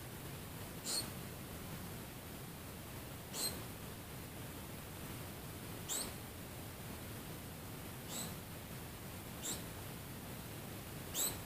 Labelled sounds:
Black-cheeked Gnateater (Conopophaga melanops)
- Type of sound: call